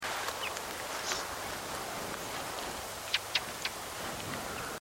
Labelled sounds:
Ring Ouzel (Turdus torquatus)
- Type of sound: flight call
- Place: island Schiermonnikoog, Netherlands
- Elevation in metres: 1
- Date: 2012-10-15
- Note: two different call types